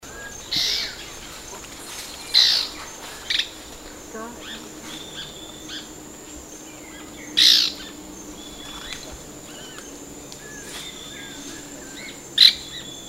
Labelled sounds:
Dusky Antbird (Cercomacroides tyrannina)
- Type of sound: call
- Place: Carara National Park, Puntarenas Province, Costa Rica
- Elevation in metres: 20
- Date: 2014-01-19 09:30